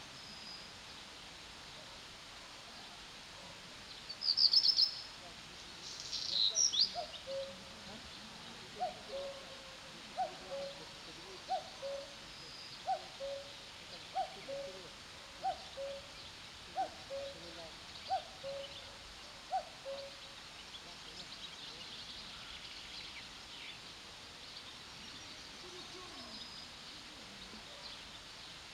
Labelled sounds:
Common Cuckoo (Cuculus canorus)
- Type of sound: song